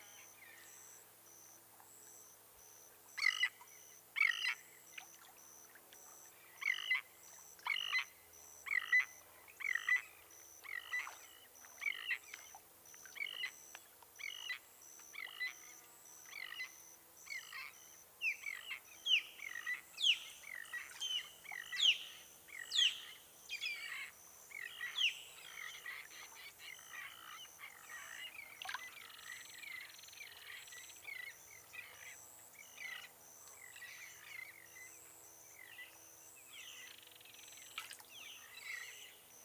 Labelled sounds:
Royal Tern (Thalasseus maximus)
- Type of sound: flight call